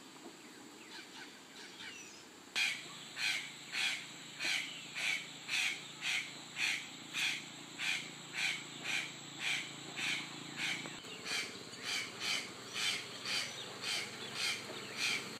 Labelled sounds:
Purplish Jay (Cyanocorax cyanomelas)
- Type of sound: call
- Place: Rurrenabaque, Jose Ballivian, Beni, Bolivia
- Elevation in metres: 200
- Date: 2015-12-09 16:30